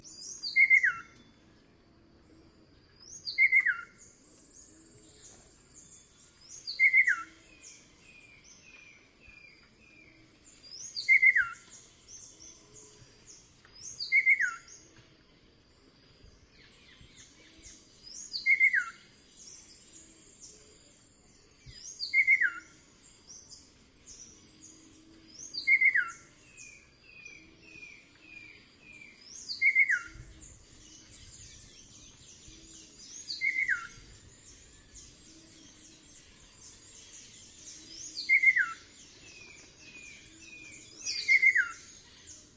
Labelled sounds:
Grey-breasted Wood Wren (Henicorhina leucophrys)
- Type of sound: song
- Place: Hotel Tinamú Birding Nature Reserve, Colombia
- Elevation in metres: 1000
- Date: 2016-08-21 07:00